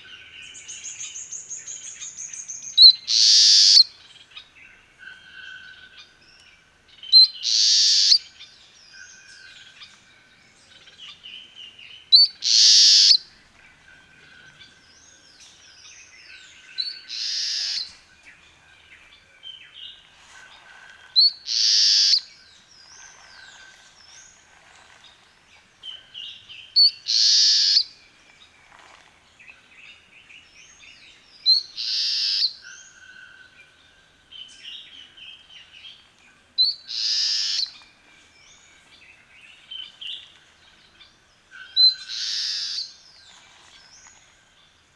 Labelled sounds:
Ochre-rumped Antbird (Drymophila ochropyga)
- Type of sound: song